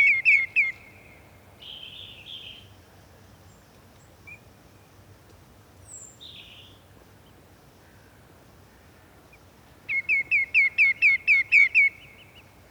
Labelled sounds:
Common Greenshank (Tringa nebularia)
- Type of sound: call